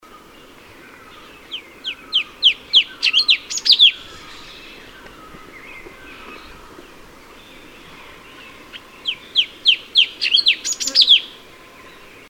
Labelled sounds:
Orange-bellied Leafbird (Chloropsis hardwickii)
- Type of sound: song
- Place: India Sattal, Nainital, Uttarakhand, India
- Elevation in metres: 1300
- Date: 2013-05-10 12:30